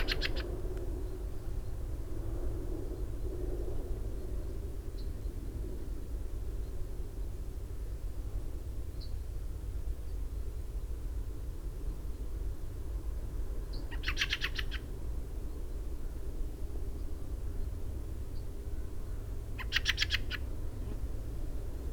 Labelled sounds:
Fieldfare (Turdus pilaris)
- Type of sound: call
- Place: Ryedale District (near Helperthorpe), North Yorkshire, England, United Kingdom
- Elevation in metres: 80
- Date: 2017-11-03 07:26